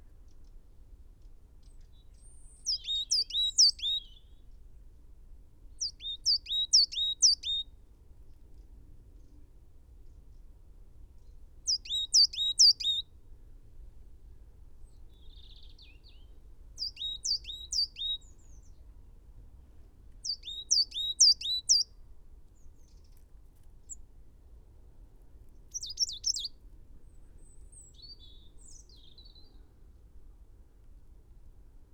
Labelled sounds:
Coal Tit (Periparus ater)
- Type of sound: call
- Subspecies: britannicus
- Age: adult
- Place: Ryedale District (near Helperthorpe), North Yorkshire, England, United Kingdom
- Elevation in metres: 80
- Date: 2024-02-08 07:56
- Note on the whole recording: Coal tit call ... not edited ... background noise